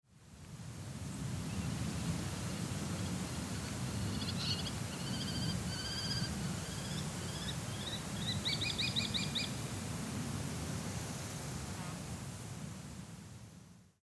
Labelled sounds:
Common Kestrel (Falco tinnunculus)
- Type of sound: call
- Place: Naturpark Stromberg-Heuchelberg, Baden-Württemberg, Germany
- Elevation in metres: 380
- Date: 2015-08-10
- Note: One Kestrel perched on top of tree, a second one in low flight (feeding the first?). Edge of orchard, late morning